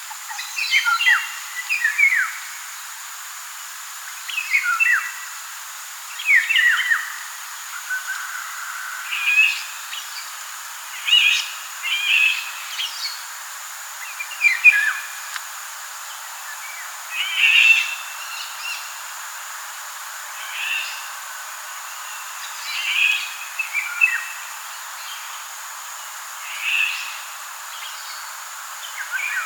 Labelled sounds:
Eurasian Golden Oriole (Oriolus oriolus)